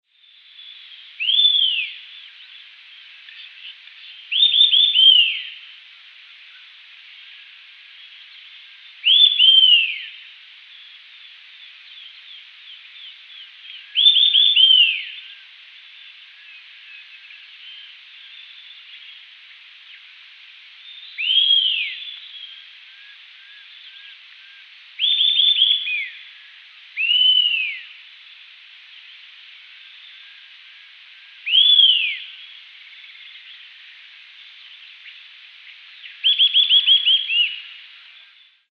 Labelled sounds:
Sibilant Sirystes (Sirystes sibilator)
- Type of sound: song
- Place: Torre ZF-2, Amazonas, north of Manaus, Brazil
- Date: 2002-08-31